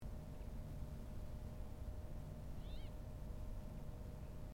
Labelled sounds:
Brambling (Fringilla montifringilla)
- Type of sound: flight call
- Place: Petiville, France
- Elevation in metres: 10
- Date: 2023-11-30 09:00